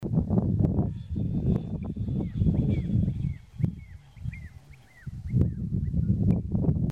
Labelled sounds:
Jameson's Snipe (Gallinago jamesoni)
- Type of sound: song
- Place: Loja, Ecuador
- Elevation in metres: 3600
- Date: 2018-12-23 18:30